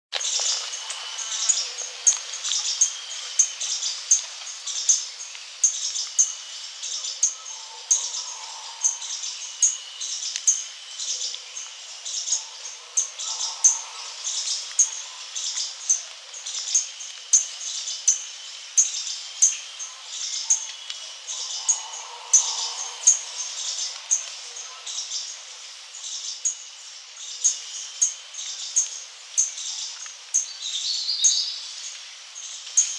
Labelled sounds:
Santa Marta Blossomcrown (Anthocephala floriceps)
- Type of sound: song, lek
- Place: Santa Marta, Magdalena, Colombia
- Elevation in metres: 1900
- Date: 1997-07-11 00:00